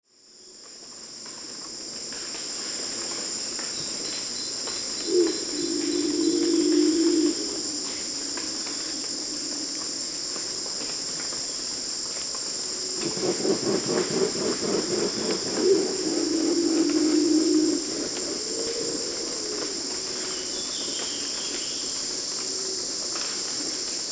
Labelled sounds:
Cinnamon-bellied Imperial Pigeon (Ducula basilica)
- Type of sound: song
- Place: Lolobata National Park, Binagara Halmahera, Indonesia
- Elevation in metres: 190
- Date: 2015-01-03 08:31